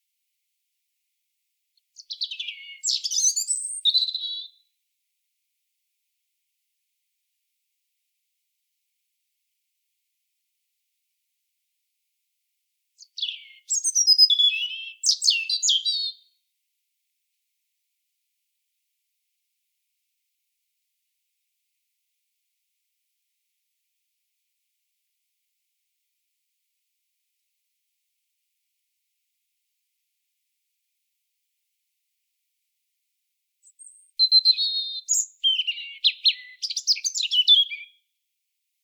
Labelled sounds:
European Robin (Erithacus rubecula)
- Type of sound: song